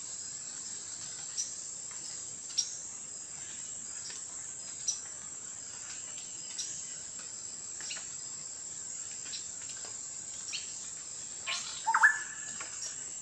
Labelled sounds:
Black-bellied Wren (Pheugopedius fasciatoventris)
- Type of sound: song